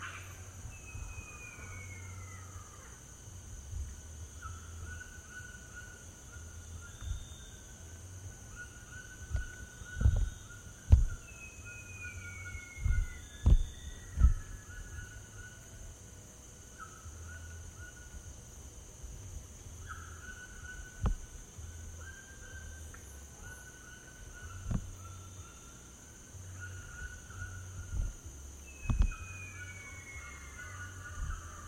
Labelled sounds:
Great Jacamar (Jacamerops aureus)
- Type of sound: call
- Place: Feijó, Acre, Brazil
- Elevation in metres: 220
- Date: 2017-08-12 16:30
- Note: I would like help identifying this call. Recorded in terra-firme forest